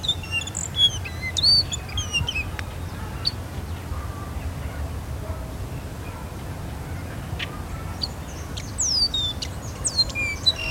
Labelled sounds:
Greyish Baywing (Agelaioides badius)
- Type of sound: song